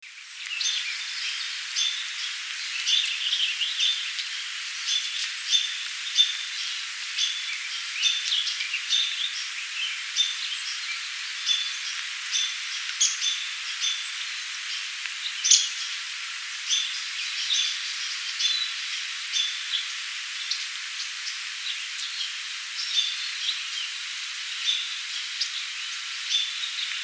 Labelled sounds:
Purple Finch (Haemorhous purpureus)
- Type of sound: song
- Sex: female
- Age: adult
- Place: 2310 North Wygant Street, North Portland, Multnomah County, Oregon, United States
- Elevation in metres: 60
- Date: 2019-04-27 07:42